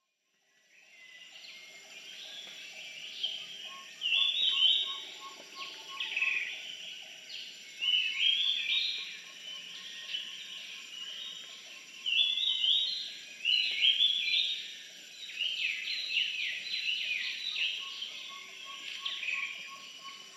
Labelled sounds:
White-chested Babbler (Pellorneum rostratum)
- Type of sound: song
- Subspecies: macropterum
- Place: Lambir Hills National Park, Sarawak, Malaysia
- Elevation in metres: 170
- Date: 2015-07-15 07:00